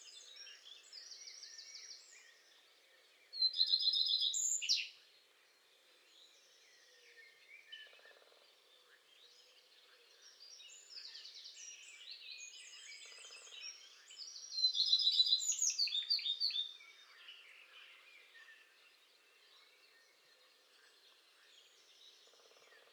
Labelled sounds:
Common Redstart (Phoenicurus phoenicurus)
- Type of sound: song